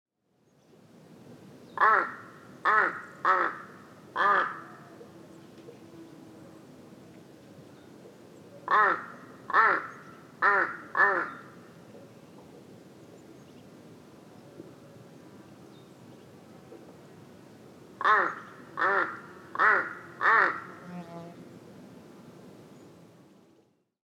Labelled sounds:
Large-billed Crow (Corvus macrorhynchos)
- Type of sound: call
- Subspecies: intermedius
- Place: Langtang National Park (near Sing Gompa), Rasuwa, Bagmati Province, Nepal
- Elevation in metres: 3500
- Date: 2023-03-07 10:00